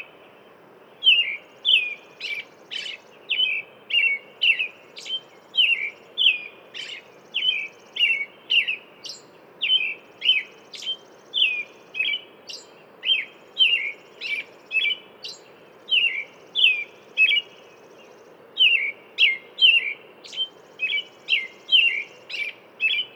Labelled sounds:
American Robin (Turdus migratorius)
- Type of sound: song